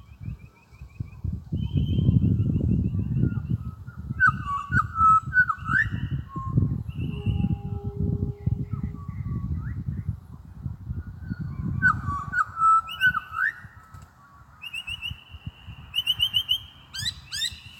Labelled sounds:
Pied Butcherbird (Cracticus nigrogularis)
- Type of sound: call